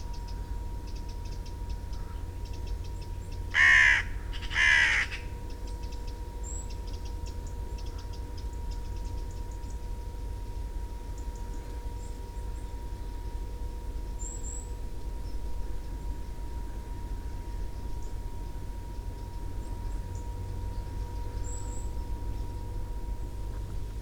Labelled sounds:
Eurasian Magpie (Pica pica)
- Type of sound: call